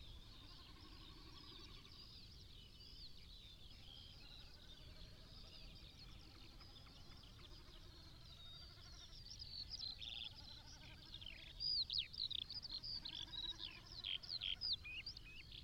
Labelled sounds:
Common Snipe (Gallinago gallinago)